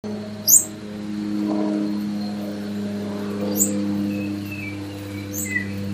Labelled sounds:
Reddish Hermit (Phaethornis ruber)
- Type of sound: song
- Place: Nerópolis, Goiás-Fundação Paulo de Tarso, Brazil
- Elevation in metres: 850
- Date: 2018-06-05 7:30